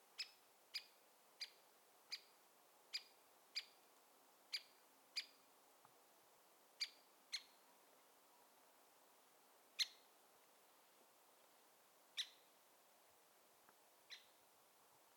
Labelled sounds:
Great Spotted Woodpecker (Dendrocopos major)
- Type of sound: call
- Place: Stari Grad Sarajevo (near Sarajevo), Kanton Sarajevo, Federacija Bosne i Hercegovine, Bosnia Herzegovina
- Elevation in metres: 1100
- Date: 2018-01-23 10:00